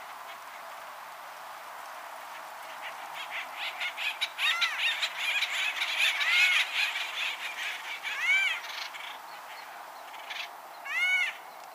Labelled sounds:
Acorn Woodpecker (Melanerpes formicivorus)